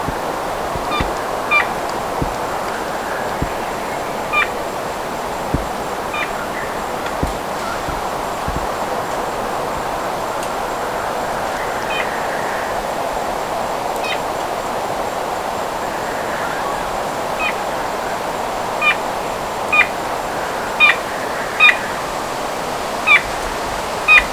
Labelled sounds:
Green-backed Camaroptera (Camaroptera brachyura)
- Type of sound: call
- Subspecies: pileata
- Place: Jozani Forest NP, Kusini, Unguja South Region, Tanzania
- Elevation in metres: 20
- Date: 2021-01-07 13:26